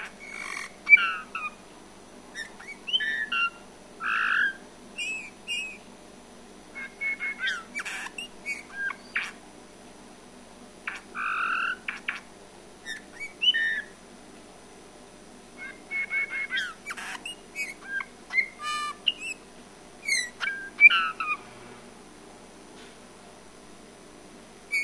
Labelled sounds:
Eurasian Bullfinch (Pyrrhula pyrrhula)